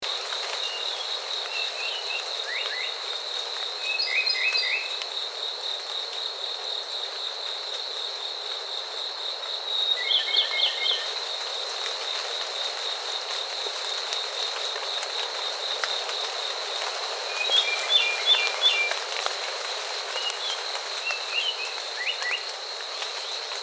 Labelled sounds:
Ryukyu Robin (Larvivora komadori)
- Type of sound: song
- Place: Yuwandake area, Amami Island, Japan
- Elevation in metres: 550
- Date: 2013-06-16 06:04